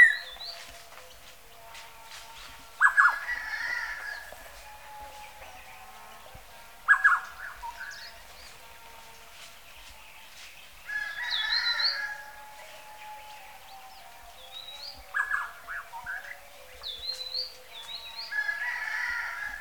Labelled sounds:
Rusty-cheeked Scimitar Babbler (Erythrogenys erythrogenys)
- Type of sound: song